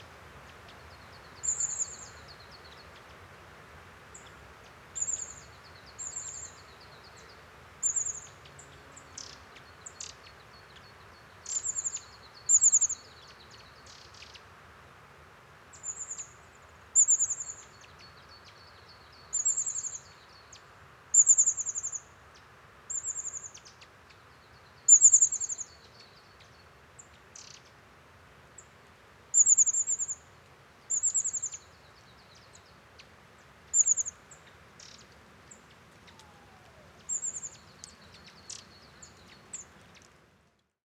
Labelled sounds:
Rufous-fronted Bushtit (Aegithalos iouschistos)
- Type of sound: call